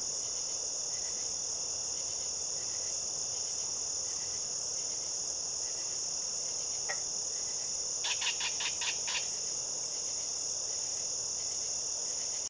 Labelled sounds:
Least Bittern (Ixobrychus exilis)
- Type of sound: call